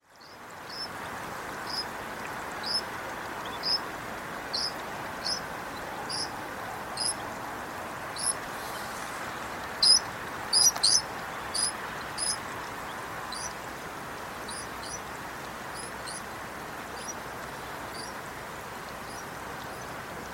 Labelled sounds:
Sandwich Tern (Thalasseus sandvicensis)
- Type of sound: flight call
- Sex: female, male
- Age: adult
- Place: Estuário do Âncora, Caminha, Viana do Castelo, Portugal
- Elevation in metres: 0
- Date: 2022-12-04 10:40